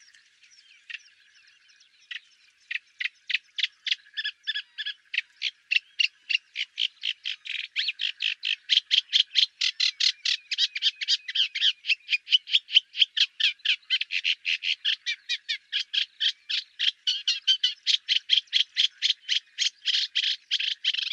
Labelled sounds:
Eurasian Reed Warbler (Acrocephalus scirpaceus)